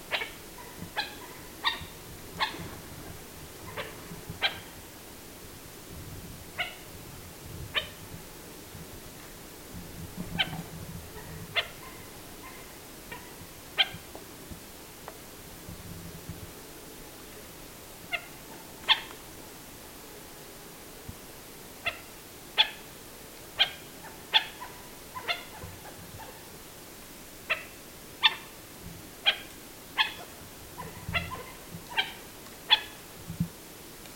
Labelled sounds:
Western Screech Owl (Megascops kennicottii)
- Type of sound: alarm call